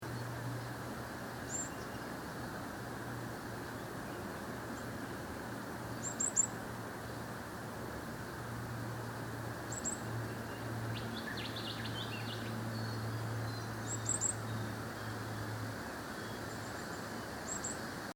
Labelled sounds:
Western Thornbill (Acanthiza inornata)
- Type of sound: call
- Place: Byford, Western Australia, Australia
- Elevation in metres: 60
- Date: 2012-11-29 09:33